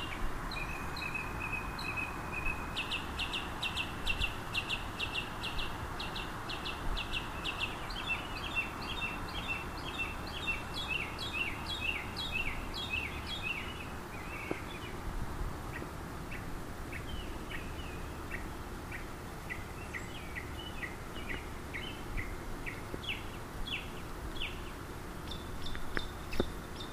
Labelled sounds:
Northern Mockingbird (Mimus polyglottos)
- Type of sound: song